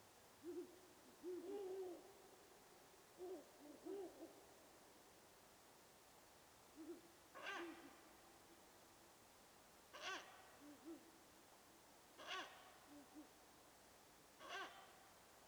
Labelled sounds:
Ural Owl (Strix uralensis)